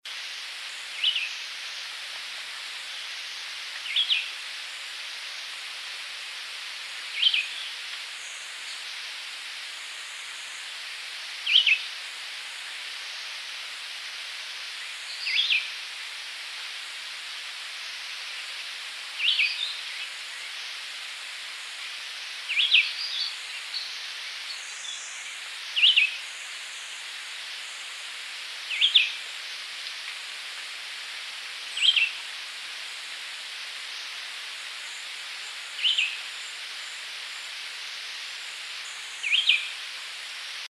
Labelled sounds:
Chivi Vireo (Vireo chivi)
- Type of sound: song
- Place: Rio Curiaú, Macapá, Amapá, Brazil
- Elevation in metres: 15
- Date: 1996-11-18 6:40